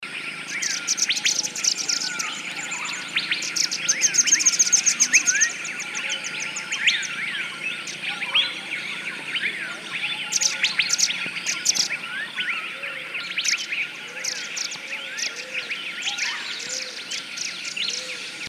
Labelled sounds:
Velvet-fronted Nuthatch (Sitta frontalis)
- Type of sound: call
- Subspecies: frontalis
- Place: Bokor National Park, road up to top, Kampot Province, Cambodia
- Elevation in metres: 750
- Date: 2013-03-02 06:13